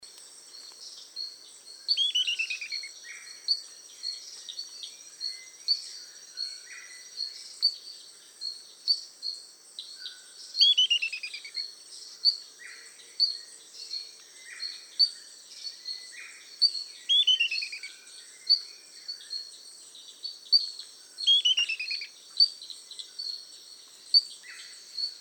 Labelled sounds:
Scaled Antbird (Drymophila squamata)
- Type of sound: st3 descending trill
- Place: Ubatuba, SP. Folha Seca, Brazil
- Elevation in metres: 10
- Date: 2003-11-10 18:25
- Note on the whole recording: secondary growth